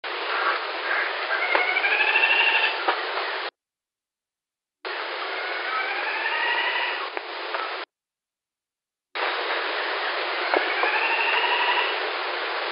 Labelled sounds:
Little Cuckoo (Coccycua minuta)
- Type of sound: call
- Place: Antofagasta, Riberalta, Beni, Bolivia
- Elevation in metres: 135